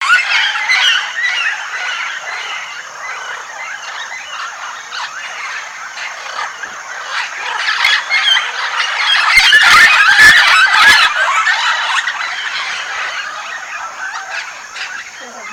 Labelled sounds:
Red-tailed Amazon (Amazona brasiliensis)
- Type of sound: flight call
- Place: Estrado do Rio Preto, Itanhaem, SP, Brasil, Brazil
- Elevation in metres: 20
- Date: 2018-04-09 16:30